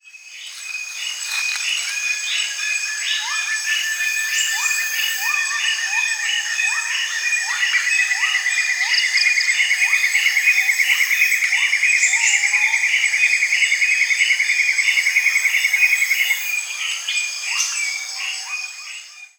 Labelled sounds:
Black-and-yellow Broadbill (Eurylaimus ochromalus)
- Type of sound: song
- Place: Panti Bird Sanctuary, Johor, Malaysia
- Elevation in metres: 10
- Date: 2019-06-29 07:30